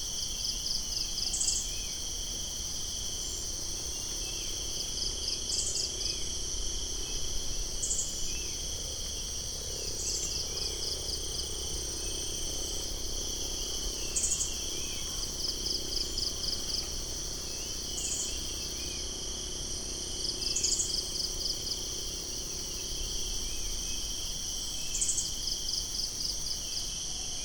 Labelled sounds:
Asian Brown Flycatcher (Muscicapa dauurica)
- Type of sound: call